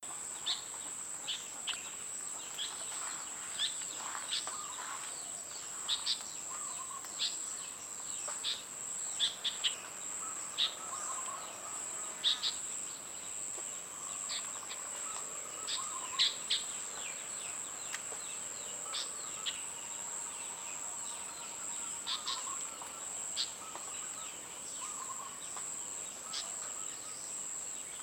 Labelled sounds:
Sooty-headed Bulbul (Pycnonotus aurigaster)
- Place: Tambon Khlong Lan Phatthana, Amphoe Khlong Lan, Chang Wat Kamphaeng Phet, Thailand
- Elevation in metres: 160
- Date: 2019-07-21 15:30